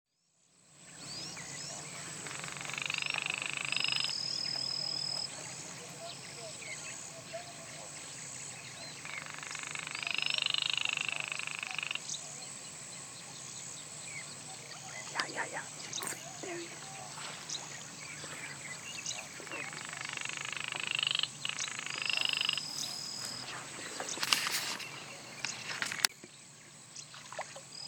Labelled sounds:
Baillon's Crake (Zapornia pusilla)
- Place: First Wetland Zone 4, Macaneta, Incomati Delta, Marracuene District, Maputo Province, Mozambique
- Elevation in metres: 0
- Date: 2022-02-13 05:30